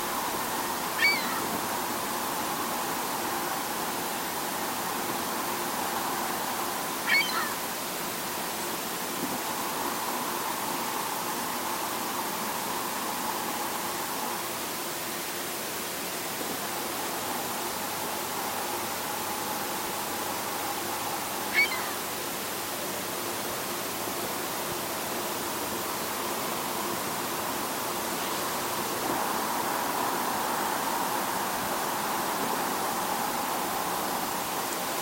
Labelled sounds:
Ring-billed Gull (Larus delawarensis)
- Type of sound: call
- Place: Croton Train Station, Croton, New York, United States
- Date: 2014-02-09 14:35
- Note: A single bird gives three short calls. This bird is the same one heard in the Great Black-backed Gull recording (XC166841)